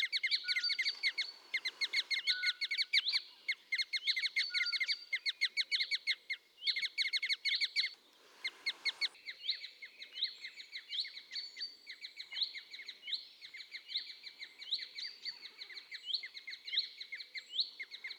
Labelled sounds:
Red Crossbill (Loxia curvirostra)